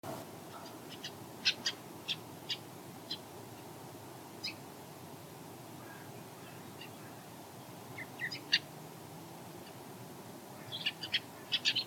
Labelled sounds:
Eurasian Tree Sparrow (Passer montanus)
- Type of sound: call
- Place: Augsburg, Siebenbrunn, wagu.wis, Germany
- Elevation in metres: 500
- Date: 2017-04-22 10:00